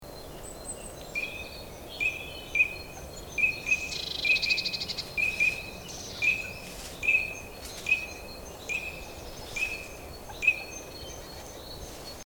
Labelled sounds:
Eurasian Teal (Anas crecca)
- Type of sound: call
- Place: Oase, Vogelenzang, Noord-Holland, Netherlands
- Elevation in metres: 0
- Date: 2009-03-16